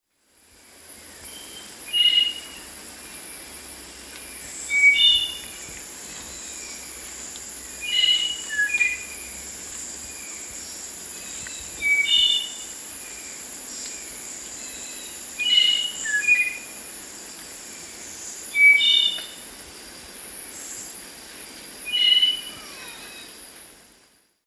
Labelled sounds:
Speckled Nightingale-Thrush (Catharus maculatus)
- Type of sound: song
- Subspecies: maculatus
- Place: Napo: 3 km NW Guagua Sumaco, Ecuador
- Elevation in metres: 1260
- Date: 1994-09-25